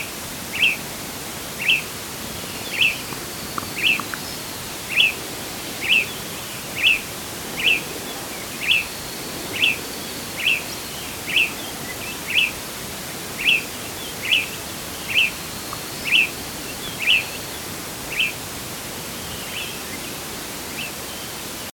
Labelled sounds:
Chilean Elaenia (Elaenia chilensis)
- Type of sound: dawnsong